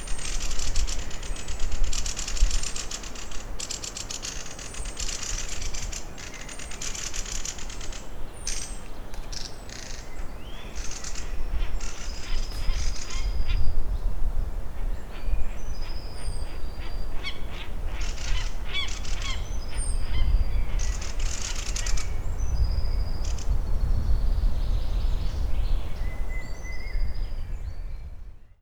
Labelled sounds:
Mistle Thrush (Turdus viscivorus)
- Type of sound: alarm call